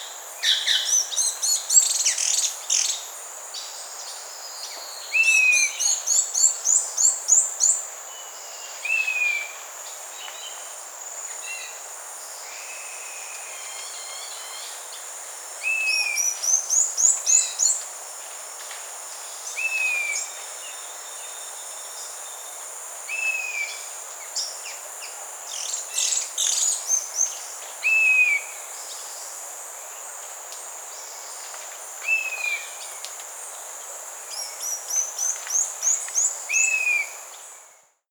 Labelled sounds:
Spectacled Bristle Tyrant (Pogonotriccus orbitalis)
- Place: Reserva Natural La Isla Escondida, Orito, Putumayo, Colombia
- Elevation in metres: 850
- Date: 2020-12-07 16:00